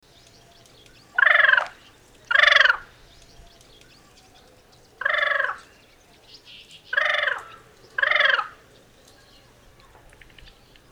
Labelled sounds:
Fan-tailed Raven (Corvus rhipidurus)
- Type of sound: call
- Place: Simbo Resort, Lake Langano, Ethiopia
- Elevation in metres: 1600
- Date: 2014-12-27 17:10
- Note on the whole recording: calls from one of a pair of birds perched on top of a tall cliff, above brushy dry forest